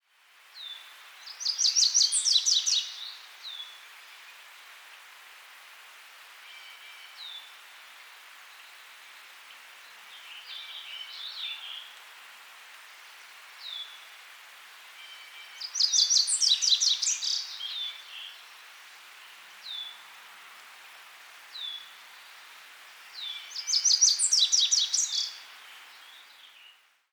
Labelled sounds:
Lazuli Bunting (Passerina amoena)
- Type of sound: song
- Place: Sylvan Dale Guest Ranch, Larimer County, Colorado, United States
- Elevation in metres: 1600
- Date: 2016-07-08 10:05
- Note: Bird singing from the top of a Cottonwood Tree. You can also hear a Blue Jay with Reent Reent and a western Warbling Vireo